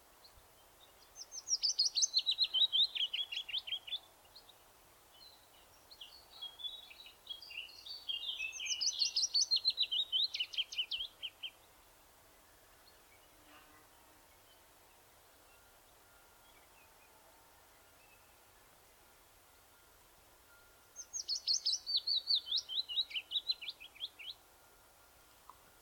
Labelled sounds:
Willow Warbler (Phylloscopus trochilus)
- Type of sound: song
- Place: Therwil, Arlesheim, Basel-Landschaft, Switzerland
- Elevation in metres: 320
- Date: 2020-04-20 15:45